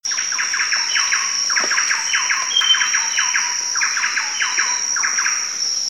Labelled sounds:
Thrush-like Wren (Campylorhynchus turdinus)
- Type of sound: song
- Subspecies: hypostictus
- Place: Rio Bigal Biological Reserve, Orellana, Ecuador
- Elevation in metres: 950
- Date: 2017-11-04 08:30